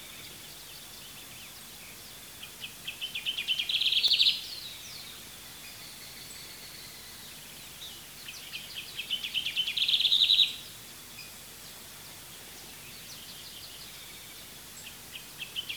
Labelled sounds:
Two-banded Warbler (Myiothlypis bivittata)
- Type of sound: song